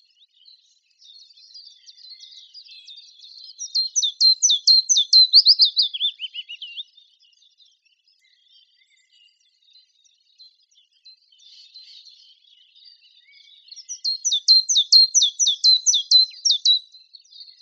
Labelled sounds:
Common Chiffchaff (Phylloscopus collybita)
- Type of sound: song